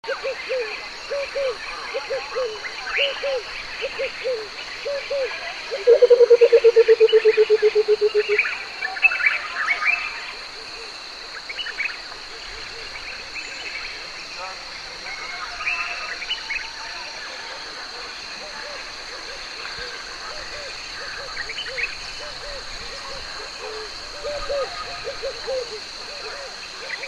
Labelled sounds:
White-browed Coucal (Centropus superciliosus)
- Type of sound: song
- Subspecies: loandae
- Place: wetland NE of Lk Mburo NP, Uganda
- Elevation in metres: 1335
- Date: 2015-09-12 07:06